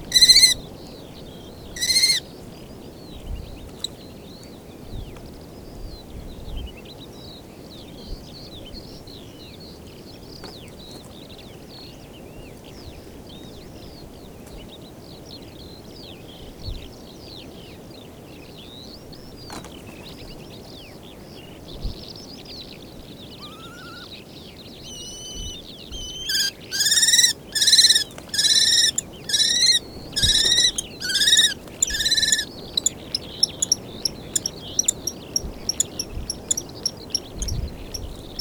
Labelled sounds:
Common Kestrel (Falco tinnunculus)